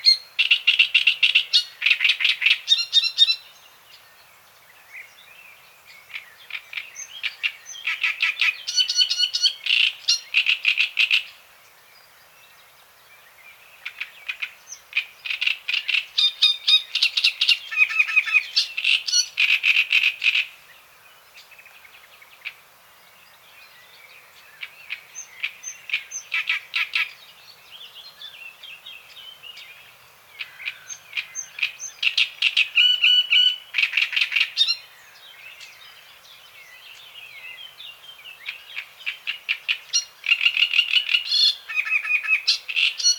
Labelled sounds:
Great Reed Warbler (Acrocephalus arundinaceus)
- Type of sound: song